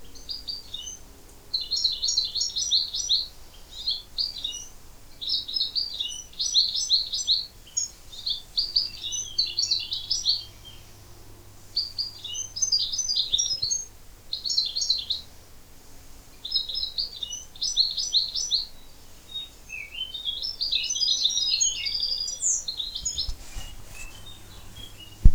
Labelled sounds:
European Goldfinch (Carduelis carduelis)